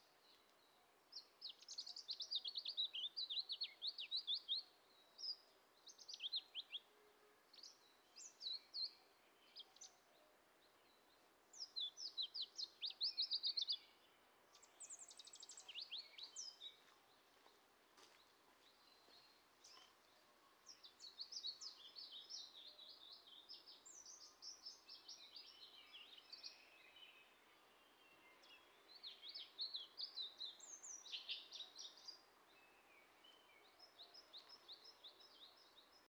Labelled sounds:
Pallas's Leaf Warbler (Phylloscopus proregulus)
- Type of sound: song